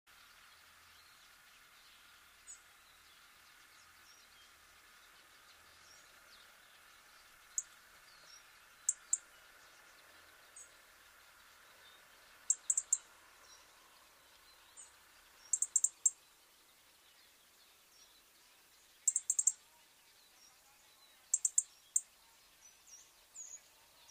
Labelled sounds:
European Robin (Erithacus rubecula)
- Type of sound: call
- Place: arroyo algarbe, hinojos, huelva, andalucía, Spain
- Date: 2015-12-02